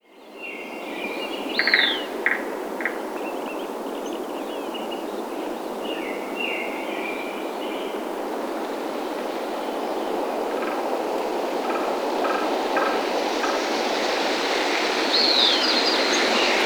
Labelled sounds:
Williamson's Sapsucker (Sphyrapicus thyroideus)
- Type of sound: drumming
- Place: Haskell Peak Road, Tahoe National Forest (near Calpine), Sierra, California, United States
- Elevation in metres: 2100
- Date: 2013-06-14 06:01